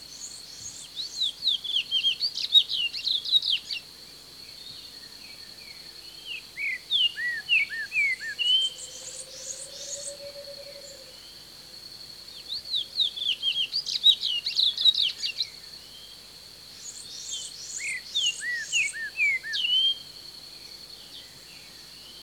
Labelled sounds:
Chestnut-bellied Seed Finch (Sporophila angolensis)
- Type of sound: song